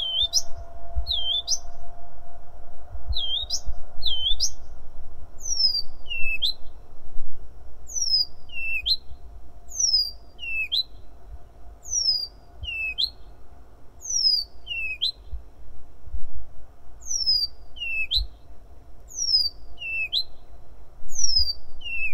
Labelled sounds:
Blyth's Reed Warbler (Acrocephalus dumetorum)